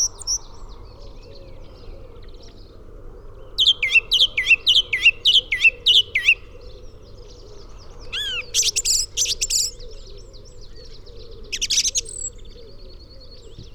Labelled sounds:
Song Thrush (Turdus philomelos)
- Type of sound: song